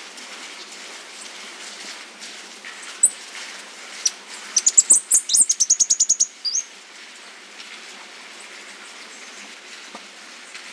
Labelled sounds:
Sooty-capped Bush Tanager (Chlorospingus pileatus)
- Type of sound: song